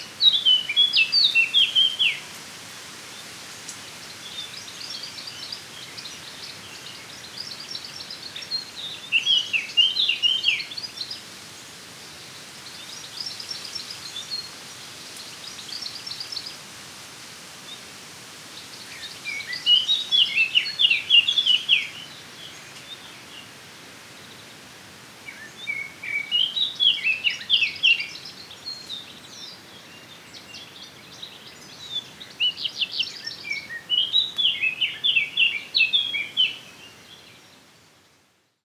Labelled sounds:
Eurasian Blackcap (Sylvia atricapilla)
- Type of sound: song